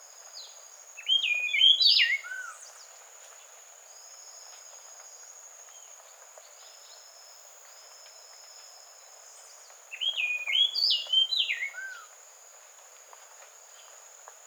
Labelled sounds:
White-breasted Wood Wren (Henicorhina leucosticta)
- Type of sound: song
- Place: La Union Road, 6.5 km NW of Alto Tambo, Esmeraldas, Ecuador
- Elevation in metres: 650
- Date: 2023-01-13 10:30